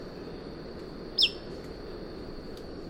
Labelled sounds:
Tawny-backed Fantail (Rhipidura superflua)
- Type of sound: call
- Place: Air Buaya, Kabupaten Buru, Maluku, Indonesia
- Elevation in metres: 1200
- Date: 2017-08-20 07:30